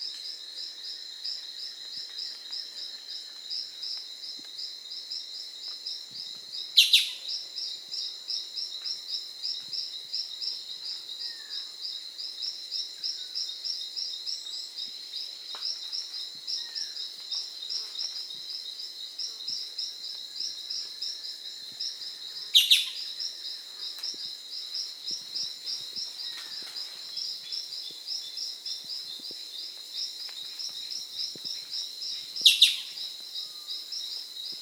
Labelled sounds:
Buff-throated Woodcreeper (Xiphorhynchus guttatus)
- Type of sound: call
- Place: Iturralde, Departamento de La Paz, Bolivia
- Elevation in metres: 360
- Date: 2017-11-11 08:00